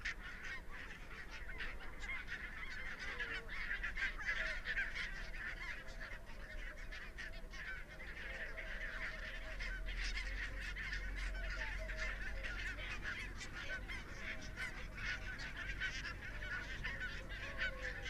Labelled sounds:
Barnacle Goose (Branta leucopsis)